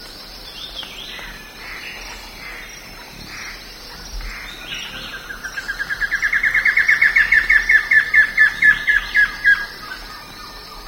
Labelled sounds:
Buff-throated Woodcreeper (Xiphorhynchus guttatus)
- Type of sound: song